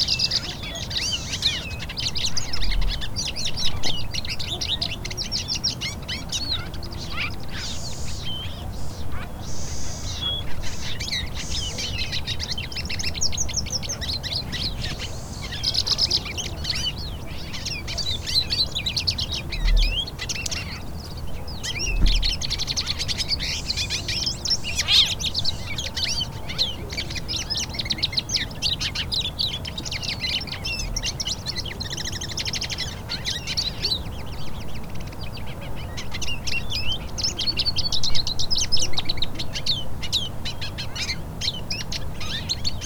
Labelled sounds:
Hooded Siskin (Spinus magellanicus)
- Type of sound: song